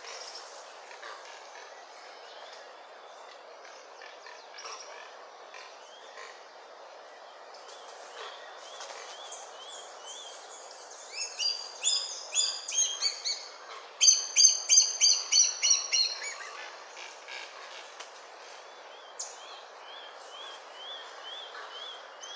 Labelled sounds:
Common Black Hawk (Buteogallus anthracinus)
- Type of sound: song